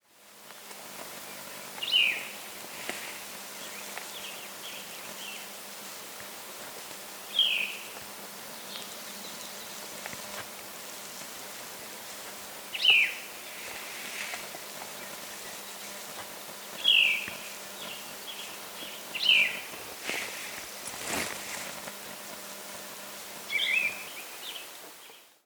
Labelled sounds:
Plumbeous Vireo (Vireo plumbeus)
- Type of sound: song
- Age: adult
- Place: CR 74.2, Las Animas Cty, Colorado, United States
- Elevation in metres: 1700
- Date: 2018-06-21 07:36